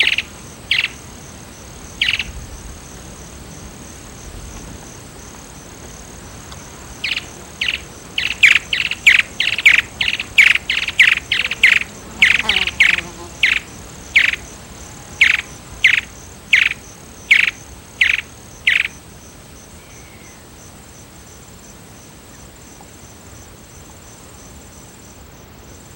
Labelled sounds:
Rusty-backed Antwren (Formicivora rufa)
- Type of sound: song